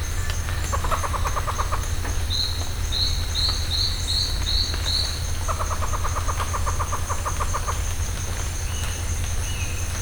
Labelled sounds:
Slaty-tailed Trogon (Trogon massena)